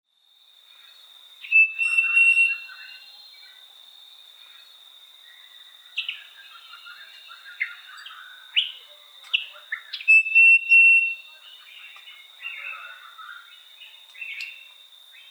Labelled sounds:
Scaly-breasted Illadopsis (Illadopsis albipectus)
- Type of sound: call, song
- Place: Bigodi Swamp, southeast of Kibale NP, Bunyoro, Uganda
- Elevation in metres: 1200
- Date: 2015-03-06 07:00
- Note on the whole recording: Same individuals featured in XC265682. Habitat: secondary evergreen forest, swamp, garden